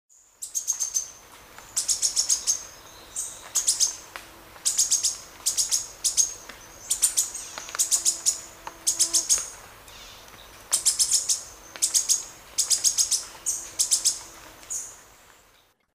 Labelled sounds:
Red-faced Spinetail (Cranioleuca erythrops)
- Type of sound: call
- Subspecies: erythrops
- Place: Esmeraldas: Río Negro Chico, S of Alto Tambo, Ecuador
- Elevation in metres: 1150